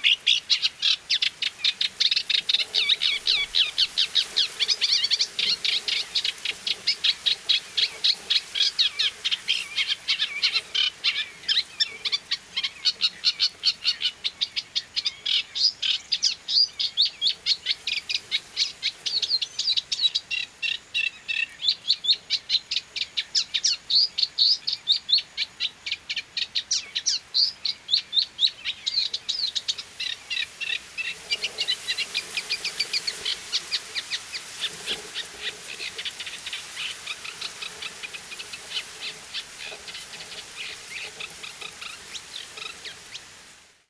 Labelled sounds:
Eurasian Reed Warbler (Acrocephalus scirpaceus)
- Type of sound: song